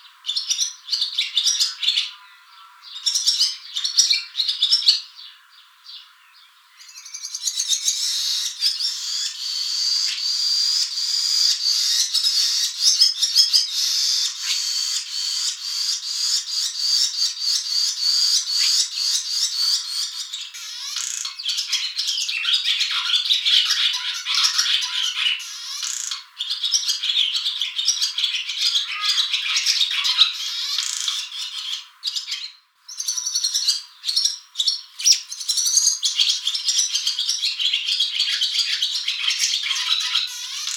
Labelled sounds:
Barn Swallow (Hirundo rustica)